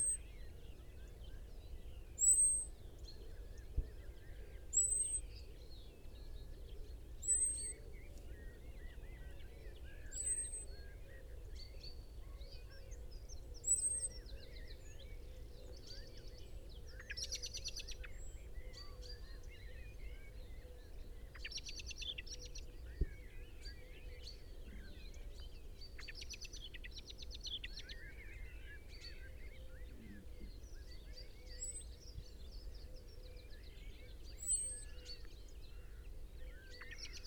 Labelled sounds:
Common Blackbird (Turdus merula)